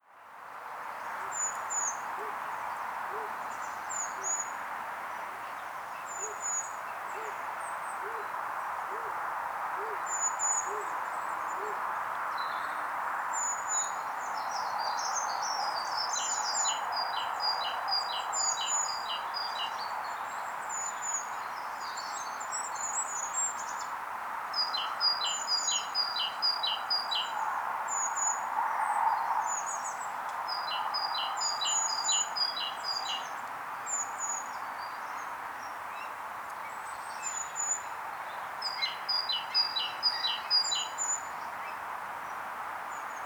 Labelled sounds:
Stock Dove (Columba oenas)
- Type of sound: song
- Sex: male
- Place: Coombe Country park, Coventry, Warwickshire, England, United Kingdom
- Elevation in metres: 80
- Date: 2021-03-07 16:12